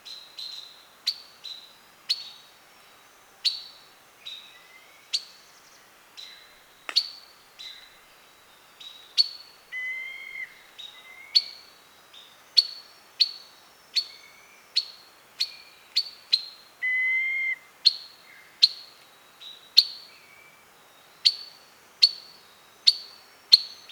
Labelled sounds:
Streaked Wren-Babbler (Gypsophila brevicaudata)
- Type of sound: alarm call